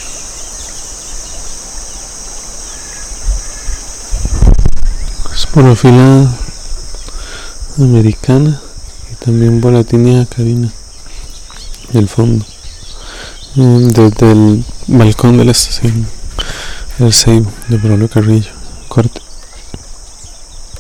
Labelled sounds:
Wing-barred Seedeater (Sporophila americana)
- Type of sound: song